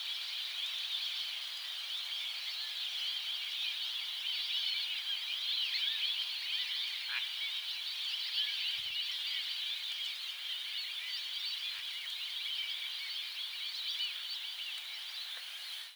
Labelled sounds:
White-faced Whistling Duck (Dendrocygna viduata)
- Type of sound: call